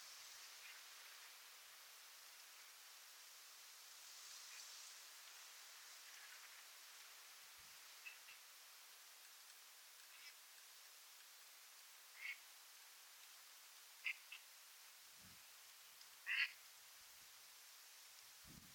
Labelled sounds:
Mallard (Anas platyrhynchos)
- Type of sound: nocturnal flight call
- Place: Augan, Morbihan, Bretagne, France
- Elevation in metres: 90
- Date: 2020-03-29 05:00